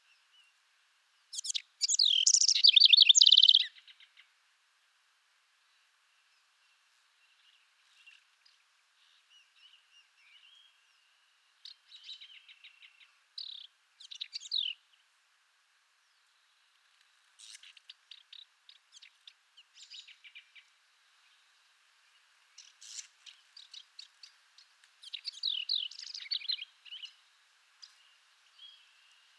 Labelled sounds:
House Wren (Troglodytes aedon)